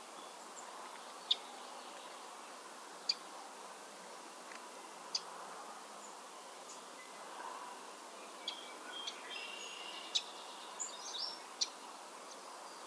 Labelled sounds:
Wilson's Warbler (Cardellina pusilla)